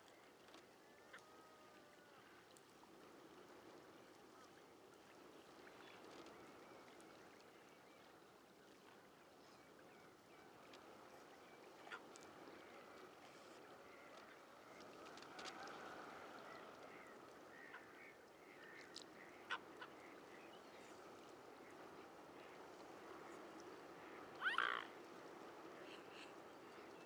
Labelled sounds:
Mute Swan (Cygnus olor)
- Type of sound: call